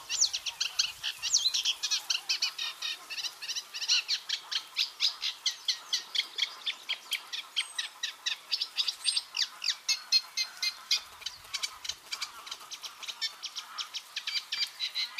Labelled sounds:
Eurasian Reed Warbler (Acrocephalus scirpaceus)
- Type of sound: song